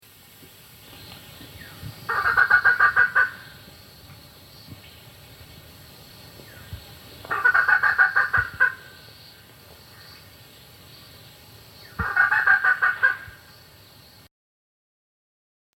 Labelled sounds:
Germain's Peacock-Pheasant (Polyplectron germaini)
- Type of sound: song
- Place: Cat Tien National Park, Cochinchina, Vietnam
- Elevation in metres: 100